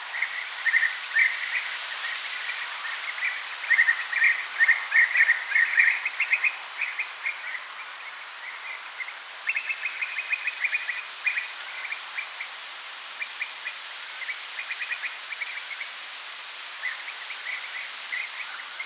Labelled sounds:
European Bee-eater (Merops apiaster)
- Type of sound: call, flight call, song
- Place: Gemeinde Gols (near Weiden am See), Neusiedl am See District, Burgenland, Austria
- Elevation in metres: 160
- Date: 2022-07-30 14:00